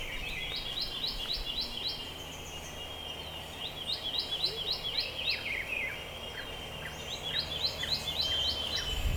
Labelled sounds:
Rose-breasted Chat (Granatellus pelzelni)
- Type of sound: song
- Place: Cidelândia, Reserva da Suzano, Maranhão: BR, Brazil
- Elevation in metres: 320
- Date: 2022-12-03 10:00